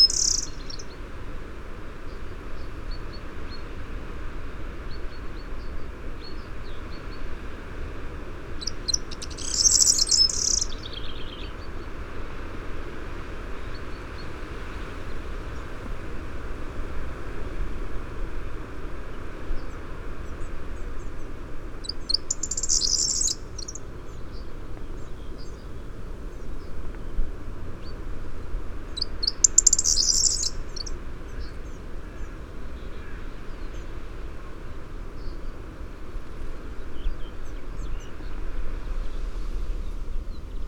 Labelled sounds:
Corn Bunting (Emberiza calandra)
- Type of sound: song